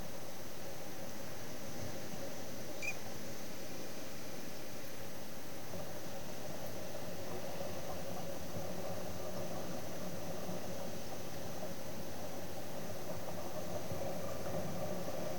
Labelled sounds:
Eurasian Teal (Anas crecca)
- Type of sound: nocturnal flight call
- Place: Ribes Roges, VNG, Catalunya, Spain
- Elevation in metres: 0
- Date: 2022-11-11 00:15